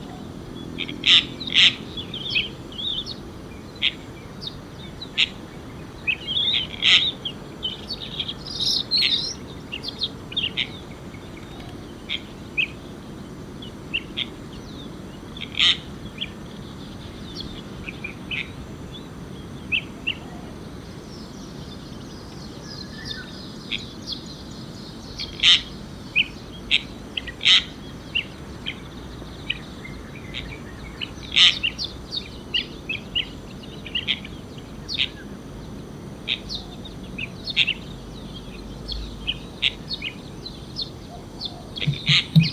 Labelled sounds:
Oriental Dollarbird (Eurystomus orientalis)
- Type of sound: call
- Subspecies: orientalis
- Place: Kinta (near Ipoh), Negeri Perak, Malaysia
- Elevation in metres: 50
- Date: 2019-03-08 08:00
- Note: I had an opportunity to watch a family of Dollarbirds for three mornings. They comprised 1 adult and two juveniles. The juveniles were largely ‘kept’ 10-11 meters up in a Tabebuia pentaphylla (Tabebuia rosea) tree while the parent brought prey. It was surprising that there was no second adult in attendance. I saw numerous feeding episodes and prey was obtained every 2-5 minutes. All prey was caught by aerial sallies. I heard and recorded a number of calls and observed their relationship to family interactions. As the family was separated by workmen appearing I also had the opportunity to hear a Parent-Calling-Juveniles-Call, an audio recording is present here. The parent had obtained a prey and was on a perch looking for the two juveniles to feed them. It gave this call intermittently with no apparent order or rhythm. These discrete 8-9 kHz frequency calls last 0.1-0.15 seconds and are homogeneous on sonogram. This went on for about 1 minute and then the bird flew off to look for the juveniles. (In the recording you can hear Beeaters and Bulbuls in the background)